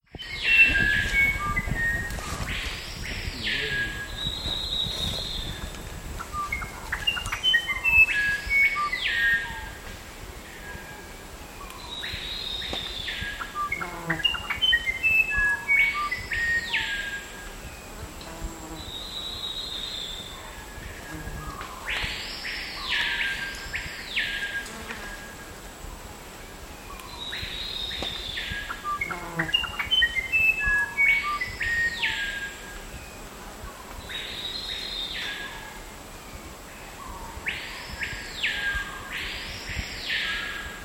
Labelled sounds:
Musician Wren (Cyphorhinus arada)
- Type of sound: song
- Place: Rio Grande forest reserve, Bolívar, Venezuela
- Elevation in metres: 160
- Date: 2015-02-02 00:00